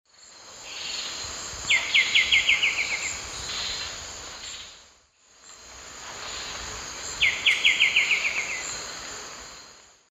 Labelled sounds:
White-winged Becard (Pachyramphus polychopterus)
- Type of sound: song
- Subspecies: tenebrosus
- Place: Orellana: 'Tiputini Biodiversity Station', Ecuador
- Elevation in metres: 235